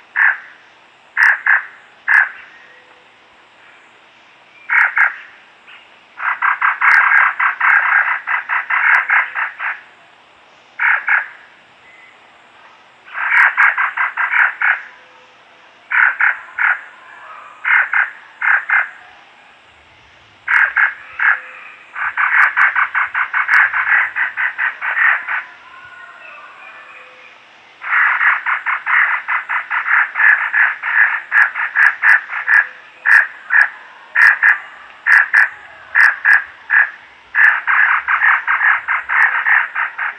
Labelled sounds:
Great Antshrike (Taraba major)
- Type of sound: alarm call